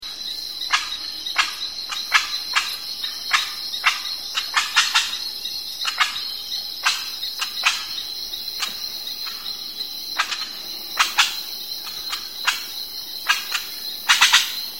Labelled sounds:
Crested Oropendola (Psarocolius decumanus)
- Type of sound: call
- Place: Buena Vista, Santa Cruz, Bolivia
- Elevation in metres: 325
- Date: 1994-12-09 6:15
- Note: At a colony